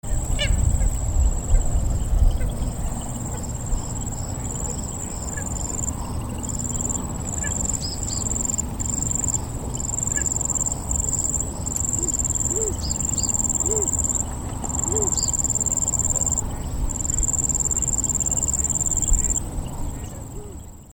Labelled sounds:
Red-knobbed Coot (Fulica cristata)
- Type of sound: call
- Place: Elandsvlei, Gauteng Province, South Africa
- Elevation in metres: 1650
- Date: 2011-04-02 17:50